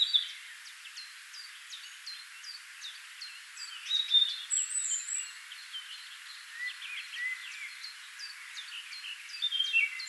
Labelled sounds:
European Robin (Erithacus rubecula)
- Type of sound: song